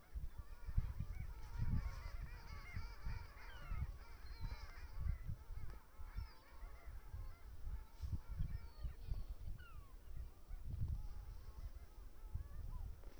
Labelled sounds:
Long-tailed Duck (Clangula hyemalis)
- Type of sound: flight call
- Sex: male
- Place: Vadsø harbour, Troms og Finnmark fylke, Norway
- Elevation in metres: 0
- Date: 2023-02-26 07:52
- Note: Males courtship calls (the males were fighting)